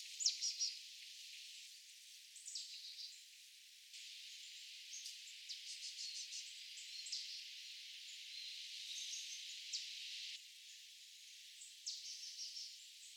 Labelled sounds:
Marsh Tit (Poecile palustris)
- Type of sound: call
- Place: Hamburg, Hamburg, Germany
- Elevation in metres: 20
- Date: 2016-09-19 09:15